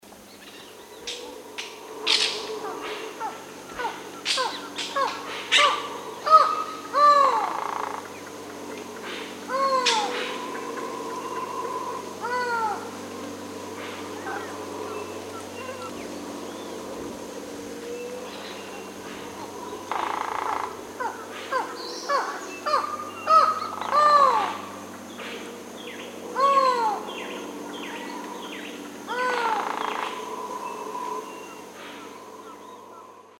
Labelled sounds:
Collared Forest Falcon (Micrastur semitorquatus)
- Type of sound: song
- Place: Roraima. RR-319, c.25km NE of Rio Uraricoera ferry, Brazil
- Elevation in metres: 75
- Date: 2001-07-11 09:02